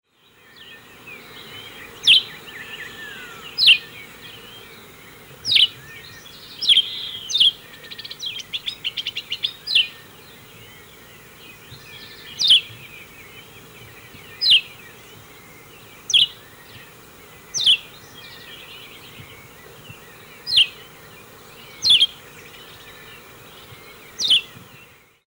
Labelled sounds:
Chivi Vireo (Vireo chivi)
- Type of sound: song
- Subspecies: pectoralis
- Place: Zamora-Chinchipe: La Chonta-Chito road, Ecuador
- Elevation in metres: 1100
- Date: 1997-01-03 10:00